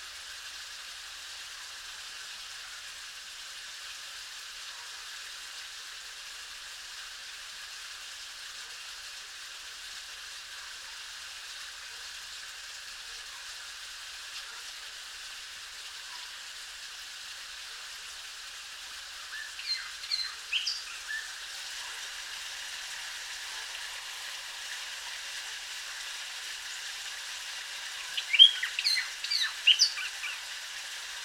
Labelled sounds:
Blue Mockingbird (Melanotis caerulescens)
- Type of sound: song